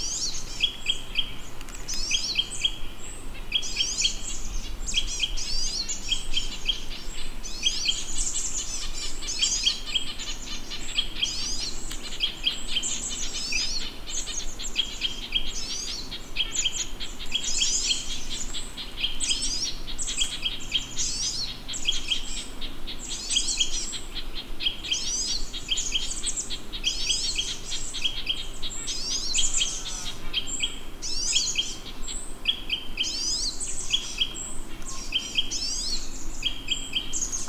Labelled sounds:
Red Crossbill (Loxia curvirostra)
- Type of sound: call